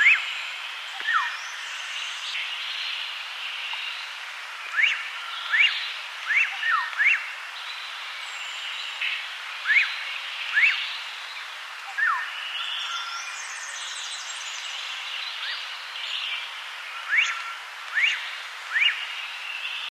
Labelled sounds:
African Black Duck (Anas sparsa)
- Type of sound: call